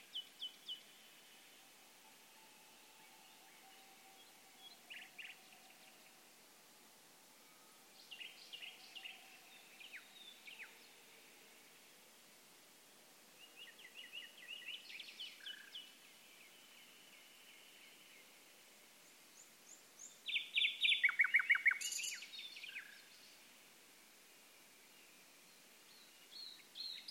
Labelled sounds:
Common Nightingale (Luscinia megarhynchos)
- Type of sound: song